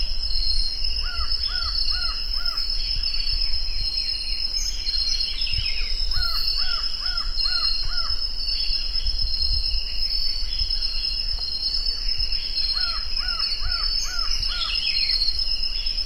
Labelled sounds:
Variable Antshrike (Thamnophilus caerulescens)
- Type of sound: song
- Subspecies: pernambucensis
- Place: Serra do Urubu, Pernambuco, Brazil
- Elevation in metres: 550
- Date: 2016-05-19 05:30
- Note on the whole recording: Approached the same birds later for a closer recording